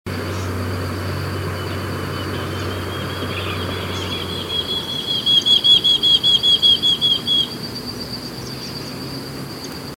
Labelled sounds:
Tiny Hawk (Accipiter superciliosus)
- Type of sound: song
- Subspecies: fontainieri
- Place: El Oro: Reserva Buenaventura 9 km WNW Piñas, Ecuador
- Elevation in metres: 900
- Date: 1990-09-25 06:00
- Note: Identified by Manuel Sanchez on 30 January 2021. Ref: Tape VIIA 332